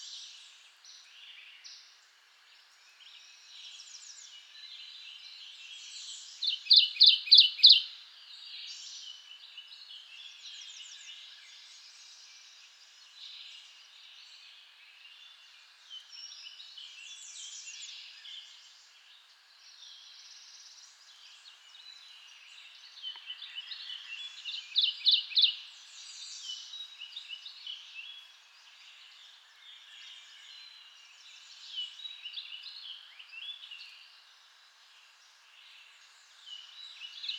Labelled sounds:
Kentucky Warbler (Geothlypis formosa)
- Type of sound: song